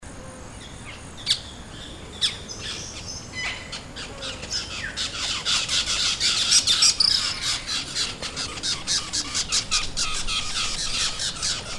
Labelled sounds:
Metallic Starling (Aplonis metallica)
- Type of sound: begging call, call
- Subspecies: nitida
- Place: Ranongga, Western Province, Solomon Islands
- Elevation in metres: 150
- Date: 2006-12-15 08:02
- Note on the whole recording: Tape ref. Edirol 15_0802